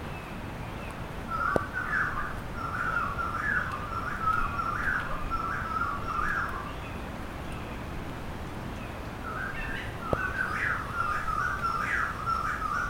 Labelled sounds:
Spotted Wood Quail (Odontophorus guttatus)
- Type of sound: song